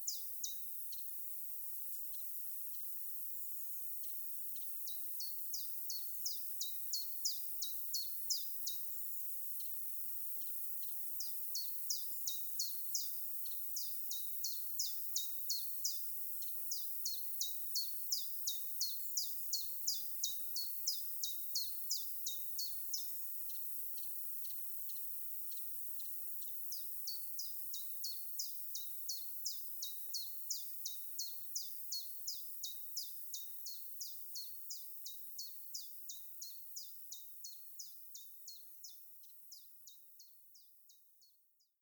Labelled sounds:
Common Chiffchaff (Phylloscopus collybita)
- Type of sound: song